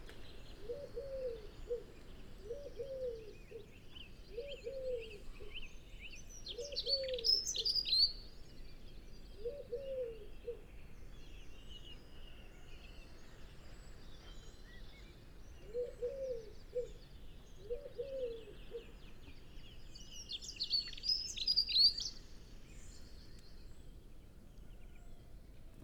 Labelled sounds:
Dunnock (Prunella modularis)
- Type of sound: song